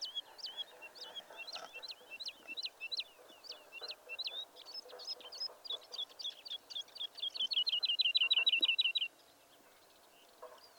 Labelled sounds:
Woodlark (Lullula arborea)
- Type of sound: song